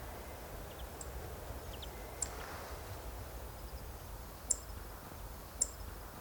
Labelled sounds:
Song Thrush (Turdus philomelos)
- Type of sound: flight call
- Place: Arnhem, Arnhem, Gelderland, Netherlands
- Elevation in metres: 10
- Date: 2015-09-28 02:00